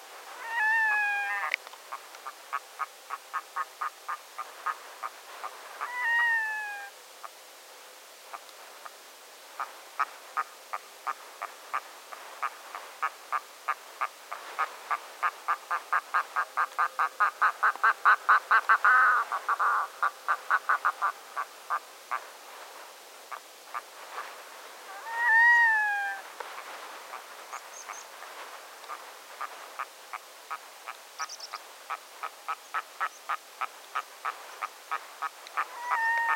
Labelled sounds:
Red-throated Loon (Gavia stellata)